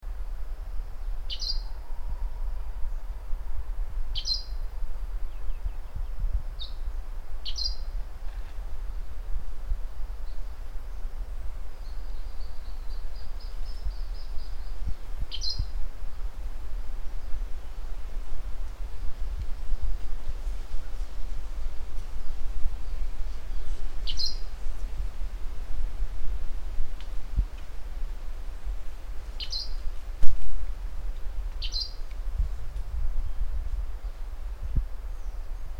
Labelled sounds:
African Blue Flycatcher (Elminia longicauda)
- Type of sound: call
- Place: Babanki, Mezam, Northwest, Cameroon
- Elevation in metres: 2100
- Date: 2015-12-02 18:00